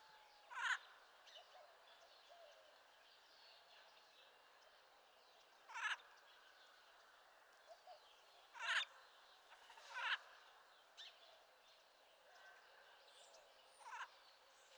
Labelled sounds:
Yellow-headed Amazon (Amazona oratrix)
- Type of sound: call